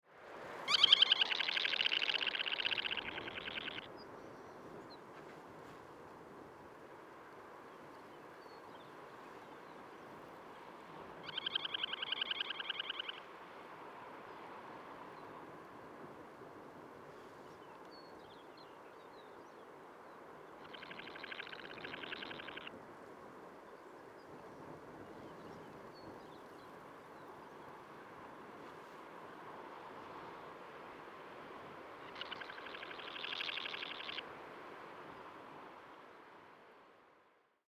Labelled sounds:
Semipalmated Sandpiper (Calidris pusilla)
- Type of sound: song
- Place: Safety Sound, Nome Census Area, Alaska, United States
- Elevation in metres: 0
- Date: 2017-06-05 14:38